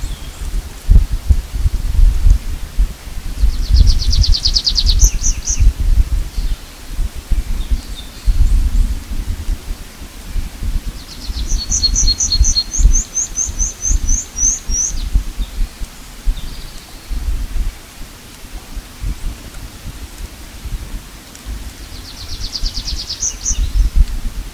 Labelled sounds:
Tree Pipit (Anthus trivialis)
- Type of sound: song